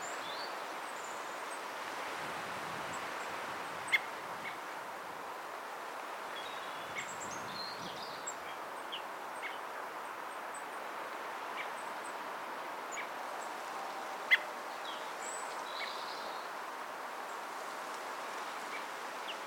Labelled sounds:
Redwing (Turdus iliacus)
- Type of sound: call